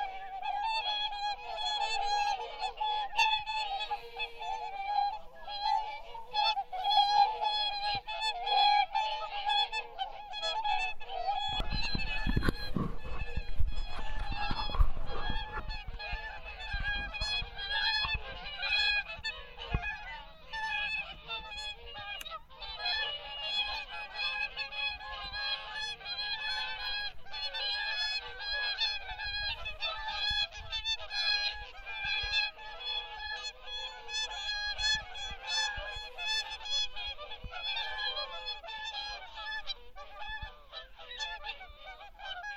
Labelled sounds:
Whooper Swan (Cygnus cygnus)